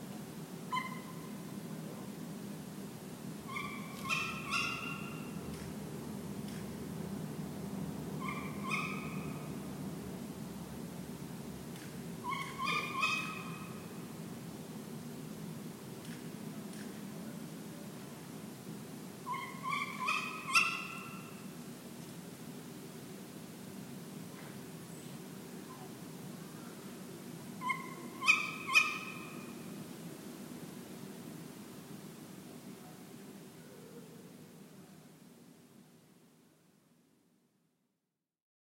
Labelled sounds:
Tawny Owl (Strix aluco)
- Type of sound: call